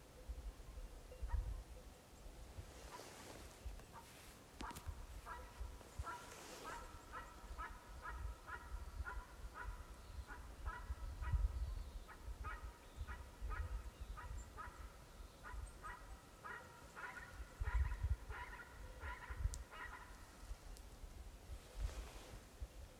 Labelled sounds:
White Eared Pheasant (Crossoptilon crossoptilon)
- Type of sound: call